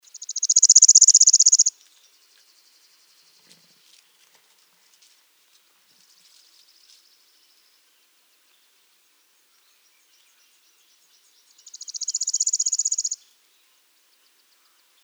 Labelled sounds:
Palm Warbler (Setophaga palmarum)
- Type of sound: song
- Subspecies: palmarum
- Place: Pipeline Mainline Road, Fort Nelson, British Columbia, Canada
- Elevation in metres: 300
- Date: 2014-06-17 08:53
- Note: Individual No 3 recorded here today, 3rd recording of it